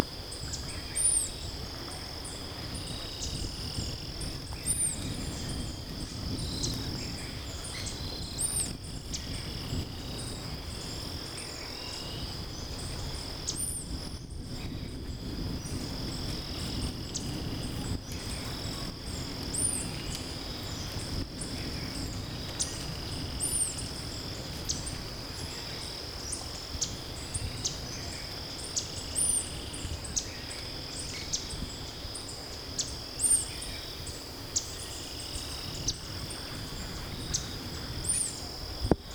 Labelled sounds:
Golden-collared Honeycreeper (Iridophanes pulcherrimus)
- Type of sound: call
- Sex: male
- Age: adult
- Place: Plataforma, San Martin, Peru
- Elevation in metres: 1600
- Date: 2022-11-10 07:00